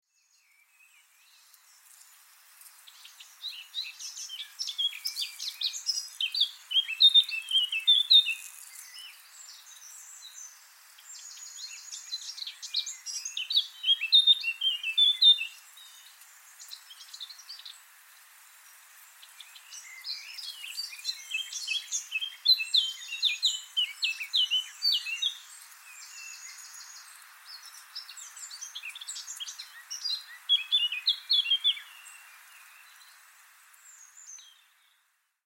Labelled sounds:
Eurasian Blackcap (Sylvia atricapilla)
- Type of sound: song
- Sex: male
- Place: Pinhal da Gelfa (near Vila Praia de Âncora), Caminha, Viana do Castelo, Portugal
- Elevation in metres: 10
- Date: 2022-05-21 12:12